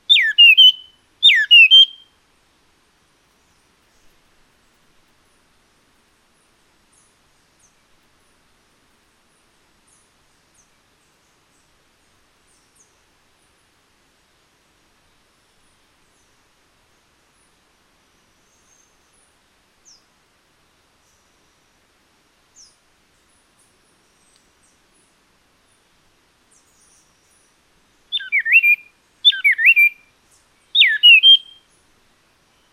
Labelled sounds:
Stripe-breasted Wren (Cantorchilus thoracicus)
- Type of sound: song